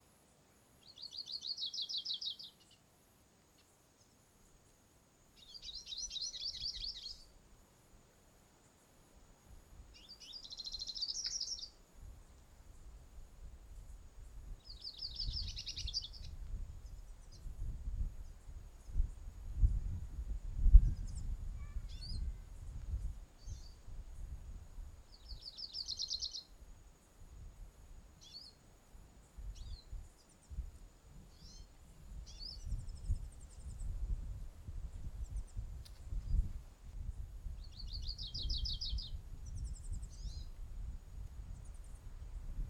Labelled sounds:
Hooded Siskin (Spinus magellanicus)
- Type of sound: song
- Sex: male
- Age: adult
- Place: Piedras Blancas, La Paz Department, Entre Ríos, Entre Rios, Argentina
- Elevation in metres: 20
- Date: 2022-02-22 17:00